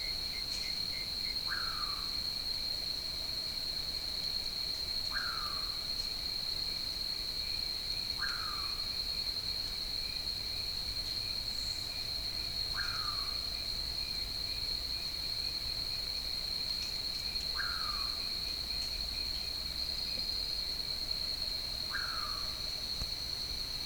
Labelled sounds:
Ocellated Poorwill (Nyctiphrynus ocellatus)
- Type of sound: song